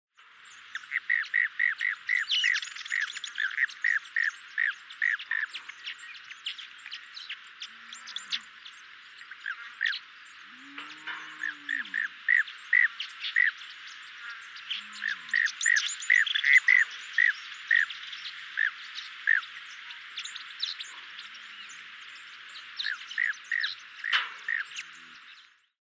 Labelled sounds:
Blue-cheeked Bee-eater (Merops persicus)
- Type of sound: call
- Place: Zaagkuildrift road to Kgomo-Kgomo, Gauteng, South Africa
- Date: 2013-02-02 11:00
- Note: Small group perched in the distance on scrub in the middle of a reed bed